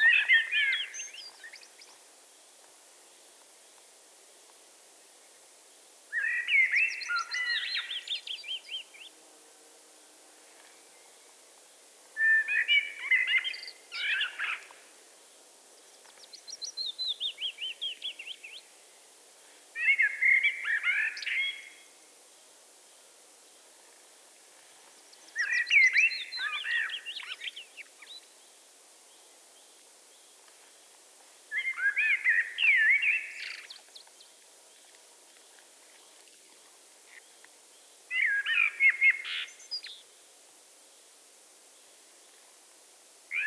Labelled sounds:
Common Blackbird (Turdus merula)
- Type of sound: song